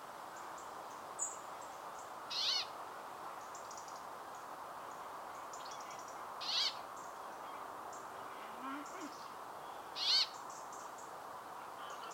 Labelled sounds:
Brambling (Fringilla montifringilla)
- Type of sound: call